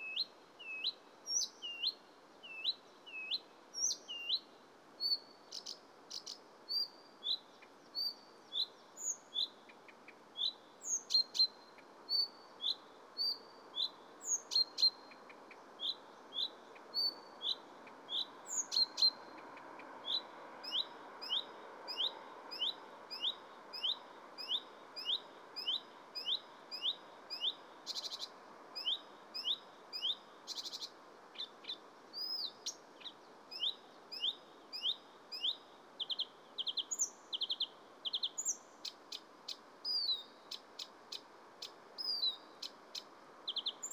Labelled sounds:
Blyth's Reed Warbler (Acrocephalus dumetorum)
- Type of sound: song